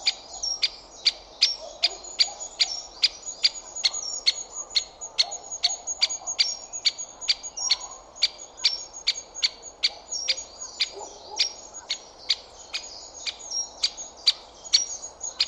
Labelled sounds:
Great Spotted Woodpecker (Dendrocopos major)